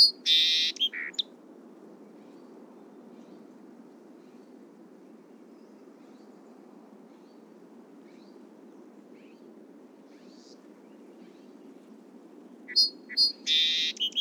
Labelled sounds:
Song Sparrow (Melospiza melodia)
- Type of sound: song